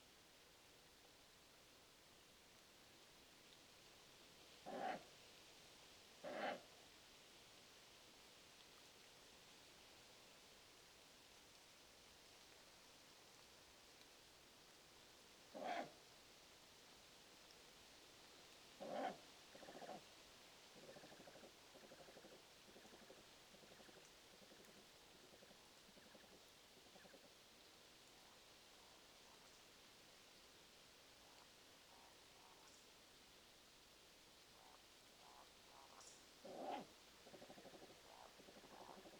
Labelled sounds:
Ural Owl (Strix uralensis)